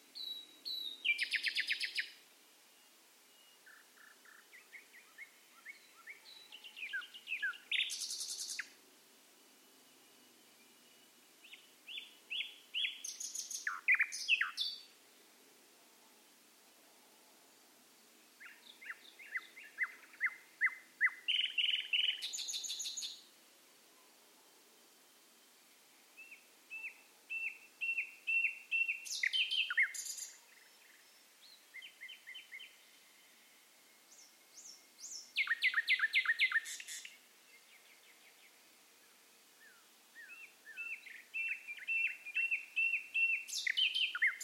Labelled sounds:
Common Nightingale (Luscinia megarhynchos)
- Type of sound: song